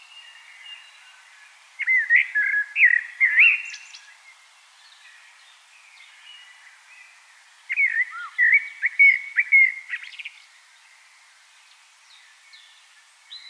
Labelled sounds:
Common Blackbird (Turdus merula)
- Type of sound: song